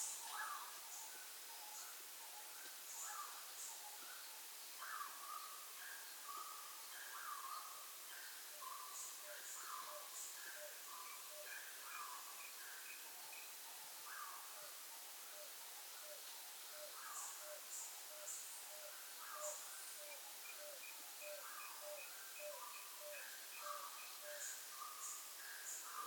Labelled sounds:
Tawny-bellied Screech Owl (Megascops watsonii)
- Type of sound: song